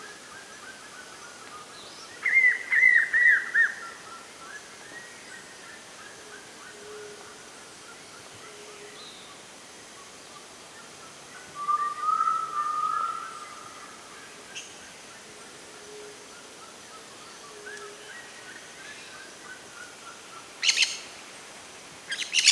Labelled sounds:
Chaco Puffbird (Nystalus striatipectus)
- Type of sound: song
- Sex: female, male
- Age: adult
- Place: Bonito, Mato Grosso do Sul, Brazil
- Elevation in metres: 420
- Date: 2023-11-20 06:30